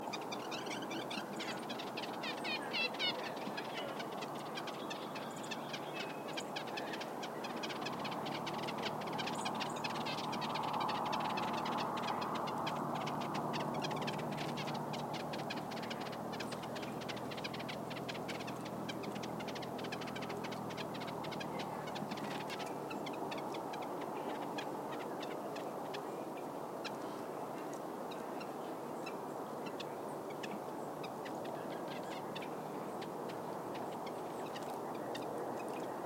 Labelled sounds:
Red-breasted Nuthatch (Sitta canadensis)
- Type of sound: call
- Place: Apollo Park, Lancaster, Los Angeles County, California, United States
- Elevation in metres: 700
- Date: 2016-01-09 08:46
- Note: Recorded at a suburban park in the desert. The park has extensive non-native pines in which the nuthatches were foraging. There were up to three vocalizing during this recording. The park has a large pond. The surrounding desert has a lot of scrub with abundant saltbush. There is also an airport next to the park and the sounds of aircraft are audible on the recording. Human voices are also audible in the background. Equipment: Sony PCM-M10 recorder and a Sennheiser MKE-400 microphone. Modifications to the file: cropped